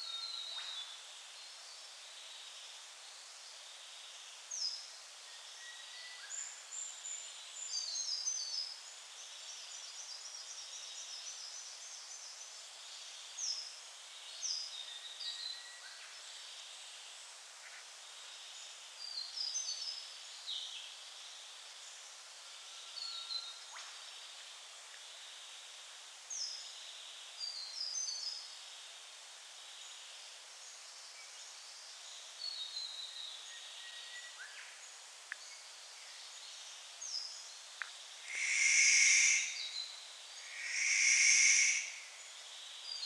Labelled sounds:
Paradise Riflebird (Ptiloris paradiseus)
- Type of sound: call